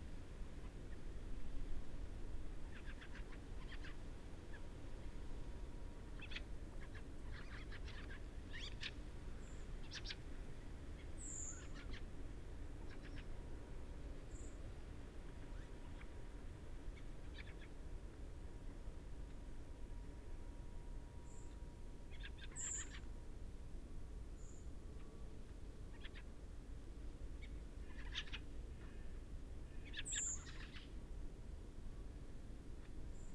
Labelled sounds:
Fieldfare (Turdus pilaris)